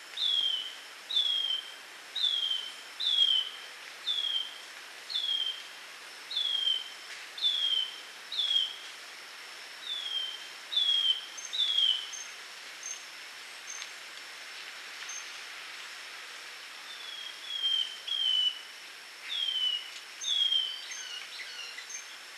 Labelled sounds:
Alagoas Antwren (Myrmotherula snowi)